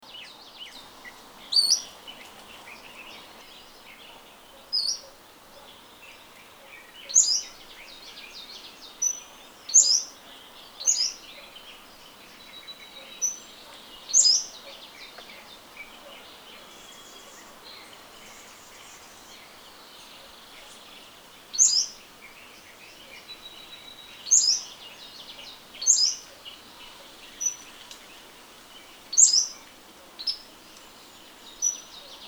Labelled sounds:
Pacific-slope Flycatcher (Empidonax difficilis)
- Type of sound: call
- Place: Pinto Lake, Watsonville, Santa Cruz County, California, United States
- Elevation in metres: 30
- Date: 2015-05-18 13:20